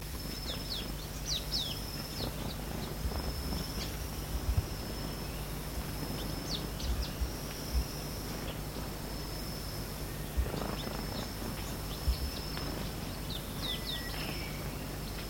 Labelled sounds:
Luzon Striped Babbler (Zosterornis striatus)
- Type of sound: call
- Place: Luzon, Sierra Madre Mountains, near Mt. Hamut, inland from Tutigara, Philippines
- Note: Previously published on AVoCet as AV5629. Certainty: 100%. ID determined by: various calls, mostly high pitched of Luzon Striped Babbler, also on this cut Black-naped Monarch, also a short trill made by the Luzon Striped Babbler. GPS: Xeno-canto